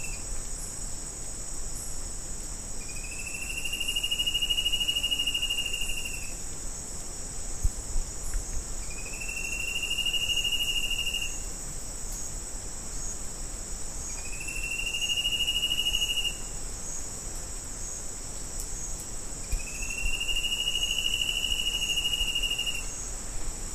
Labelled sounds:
Humaita Antbird (Myrmelastes humaythae)
- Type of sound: song